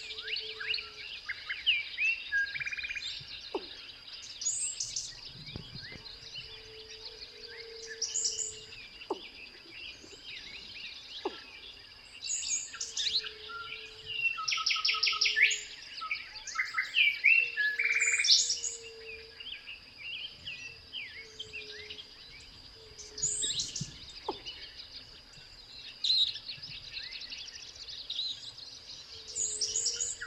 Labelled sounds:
Lesser Roadrunner (Geococcyx velox)
- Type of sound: call